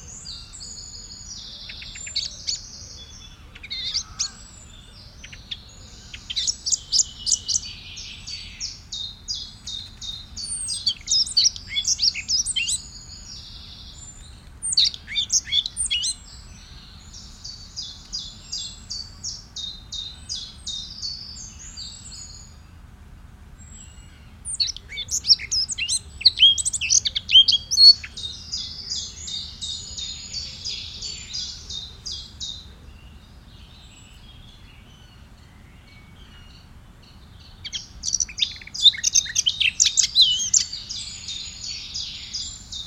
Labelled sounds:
Eurasian Blackcap (Sylvia atricapilla)
- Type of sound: song